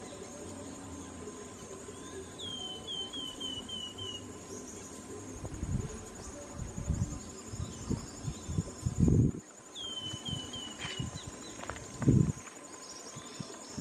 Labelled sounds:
Cinnamon Becard (Pachyramphus cinnamomeus)
- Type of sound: song
- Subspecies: cinnamomeus
- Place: Mar Agrícola, Inguapi, San Andres de Tumaco, Nariño, Colombia
- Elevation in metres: 10
- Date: 2018-06-04 07:00